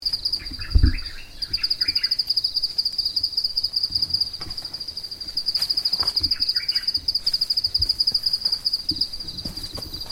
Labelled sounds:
Stripe-throated Bulbul (Pycnonotus finlaysoni)
- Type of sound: song
- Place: Protection forest, second point count on forest interior, Laos university demostration forest, Vientiane Prefecture, Laos
- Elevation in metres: 360
- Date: 2018-11-08 07:30
- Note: I saw a male on canopy near a small group of drogons. Recording distance was 15 meters